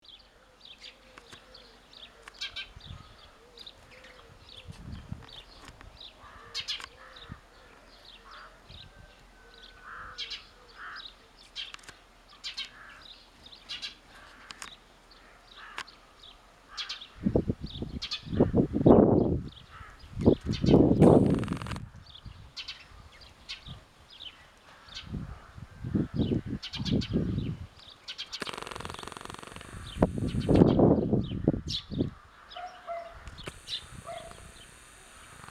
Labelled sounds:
Eurasian Tree Sparrow (Passer montanus)
- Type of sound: song
- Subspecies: montanus
- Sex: male
- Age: adult
- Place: Toky, Pidvolochys'kyi district, Ternopil's'ka oblast, Ukraine
- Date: 2020-03-18 14:42